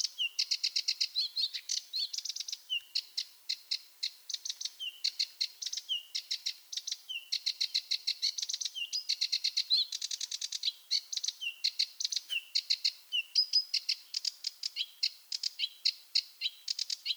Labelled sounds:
Sedge Warbler (Acrocephalus schoenobaenus)
- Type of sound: song